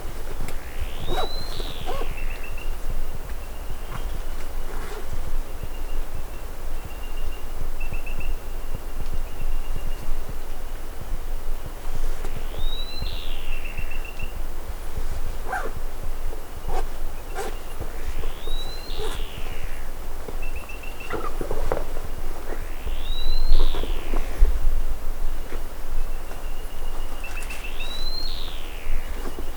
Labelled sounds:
Swallow-tailed Nightjar (Uropsalis segmentata)
- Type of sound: song
- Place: Cundinamarca, Guatavita, Vereda Monquentiva, Pantano de Martos, Colombia
- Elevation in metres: 2600
- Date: 2015-02-03 21:00
- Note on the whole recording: One recording from a individual inside of Andean Humid Forest, nearest to Paramo vegetation, background several individuals of Pristimantis frog genus